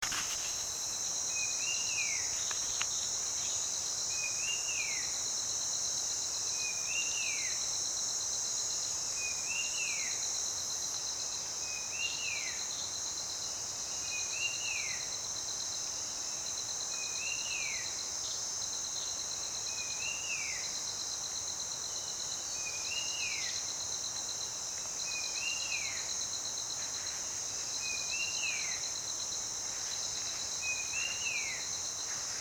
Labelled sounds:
Brown-capped Babbler (Pellorneum fuscocapillus)
- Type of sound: song
- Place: Nilgala, Uva Province, Sri Lanka
- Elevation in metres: 170
- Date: 2013-10-19 08:30
- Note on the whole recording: Habitat : Riverine Forest Back Ground : Cicadas